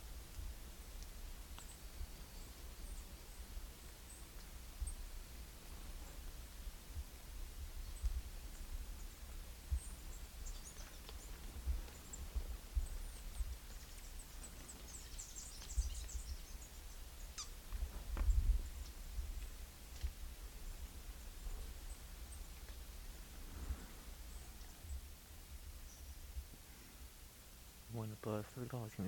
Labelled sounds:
Masked Flowerpiercer (Diglossa cyanea)